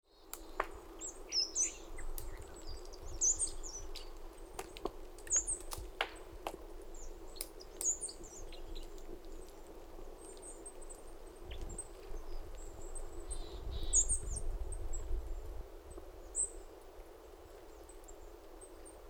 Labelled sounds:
Coal Tit (Periparus ater)
- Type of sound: call
- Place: Gmina Lipowiec Kościelny, mławski, mazowieckie, Poland
- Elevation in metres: 150
- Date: 2017-01-23 12:30